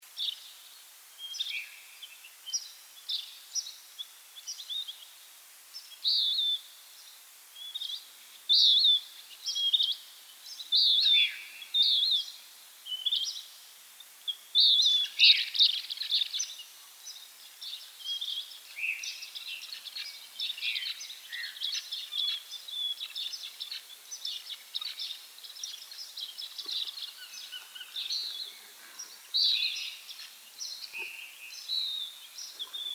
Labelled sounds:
Western Wood Pewee (Contopus sordidulus)
- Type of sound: call, dawn song
- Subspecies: veliei
- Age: adult
- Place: Presa Peñitas, near Madera, Chihuahua, Mexico
- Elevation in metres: 2100
- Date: 2021-08-10 06:53
- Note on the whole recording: three birds chasing each other, in close physical interactions, chasing then landing often before starting up again; many trilling interactions; perhaps best 1:00 to 3:25; interval shortened at 5:50, same birds at close range in an oak tree